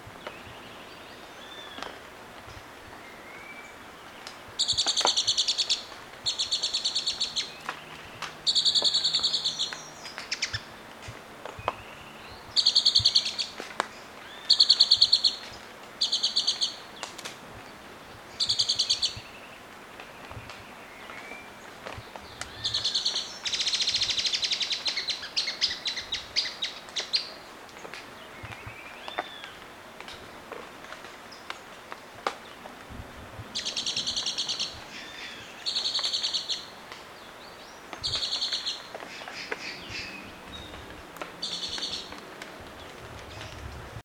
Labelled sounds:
Greenish Tyrannulet (Phyllomyias virescens)